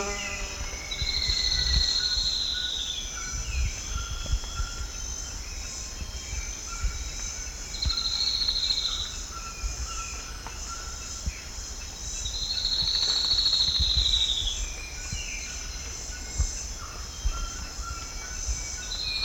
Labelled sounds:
Spot-winged Antbird (Myrmelastes leucostigma)
- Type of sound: song